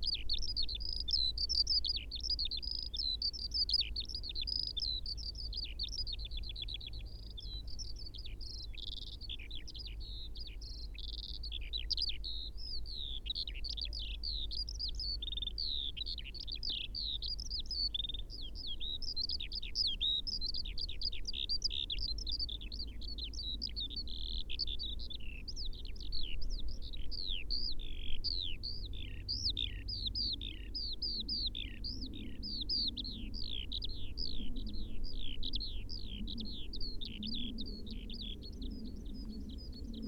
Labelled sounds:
Eurasian Skylark (Alauda arvensis)
- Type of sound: song